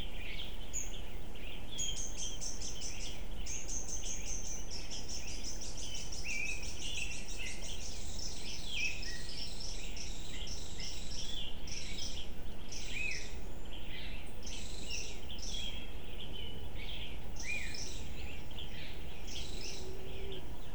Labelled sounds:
Thorn-tailed Rayadito (Aphrastura spinicauda)
- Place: Estancilla, Valdivia, Chile
- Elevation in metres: 10
- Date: 2024-01-23 06:00